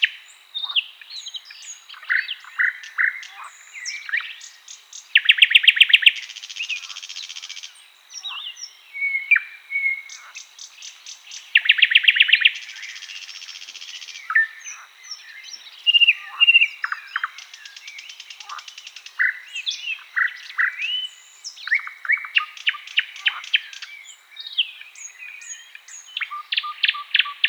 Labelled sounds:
Thrush Nightingale (Luscinia luscinia)
- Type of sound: song